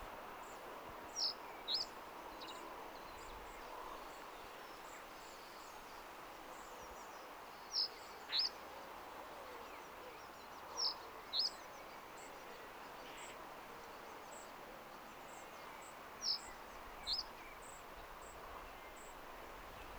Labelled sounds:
Common Reed Bunting (Emberiza schoeniclus)
- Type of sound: song
- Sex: male
- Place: Great Britain (near Thrussington), Leicestershire, England, United Kingdom
- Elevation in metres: 60
- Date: 2020-06-13 17:18
- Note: Comments: None. Recording modifications: No edits. Recorded using Olympus LS-P1. Habitat (inc. vegetation and level): Newly planted forest among fields. Bird perched on one of small trees. Behaviour: Birding signing from the top of a tree. Stopped when a common wood pigeon landed on its perch. Sex (with ID cues): Male, as per Collins Bird Guide. Black head. Weather and other conditions: Cloudy afternoon. Comments on other birds: Common wood pigeon cooing throughout. High-pitched sound is a calling Eurasian treecreeper